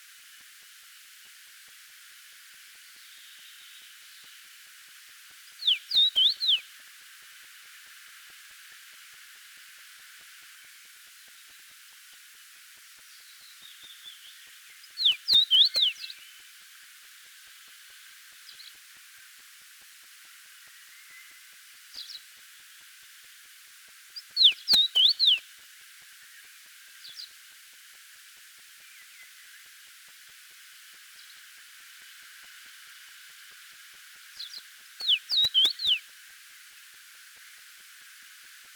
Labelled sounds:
Common Rosefinch (Carpodacus erythrinus)
- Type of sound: song